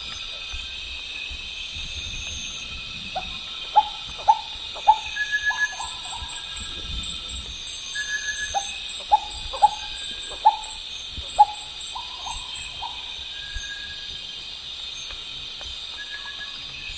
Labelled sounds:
Dulit Frogmouth (Batrachostomus harterti)
- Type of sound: call